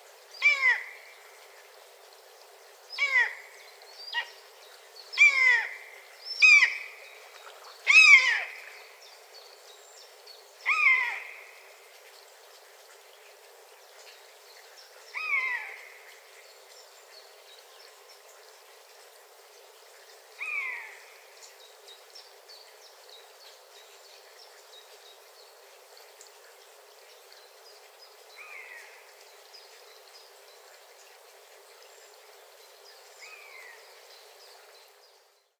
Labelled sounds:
Common Buzzard (Buteo buteo)